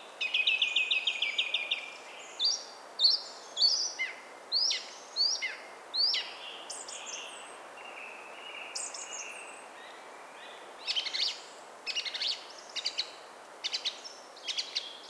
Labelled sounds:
Song Thrush (Turdus philomelos)
- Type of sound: song